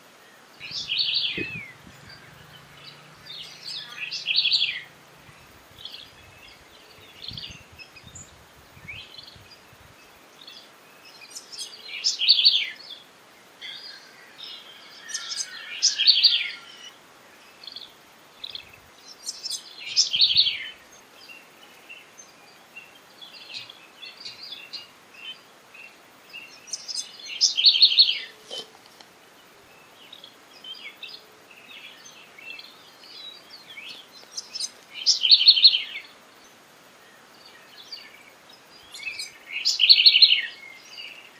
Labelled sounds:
House Wren (Troglodytes aedon)
- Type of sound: duet, song
- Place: Euclides da Cunha, Bahia, Brazil
- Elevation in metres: 550
- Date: 2022-01-09 10:01